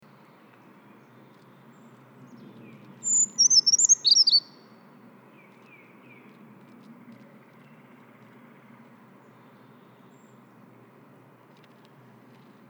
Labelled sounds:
Brown Creeper (Certhia americana)
- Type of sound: song
- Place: Beaver Brook Great Meadow, Hollis, Hillsborough County, New Hampshire, United States
- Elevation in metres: 60
- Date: 2020-02-17 08:30